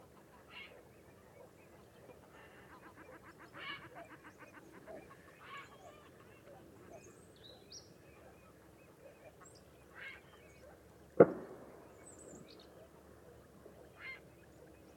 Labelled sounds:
Grey Heron (Ardea cinerea)
- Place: Breuil-Magné, Charente-Maritime, Nouvelle-Aquitaine, France
- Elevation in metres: 0
- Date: 2020-12-09 10:00